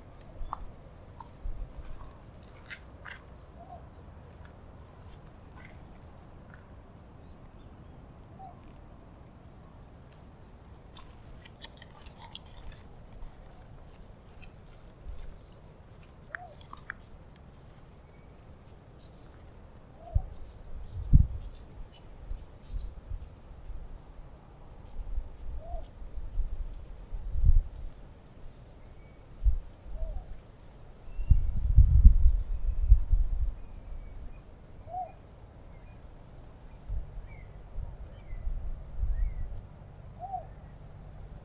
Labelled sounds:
Least Bittern (Ixobrychus exilis)
- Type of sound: song